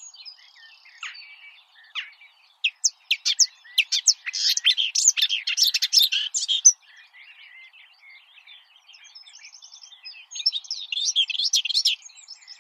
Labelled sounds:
Marsh Warbler (Acrocephalus palustris)
- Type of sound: song